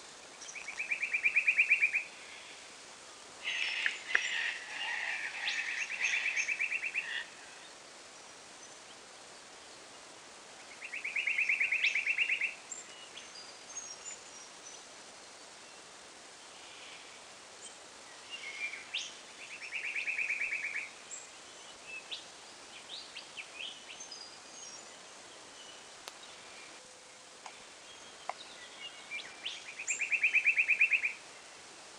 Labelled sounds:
White-throated Treecreeper (Cormobates leucophaea)
- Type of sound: song